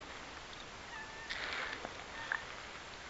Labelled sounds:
Eurasian Coot (Fulica atra)
- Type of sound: flight call
- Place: Poretskiy rayon, Chuvashia, Russian Federation
- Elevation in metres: 80
- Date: 2013-04-20 21:00